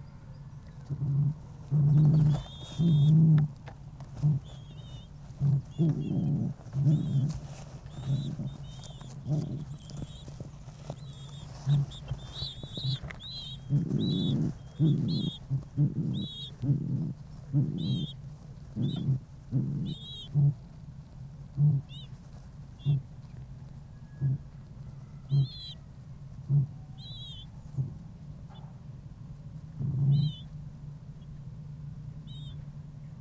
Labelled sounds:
Stock Dove (Columba oenas)
- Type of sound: call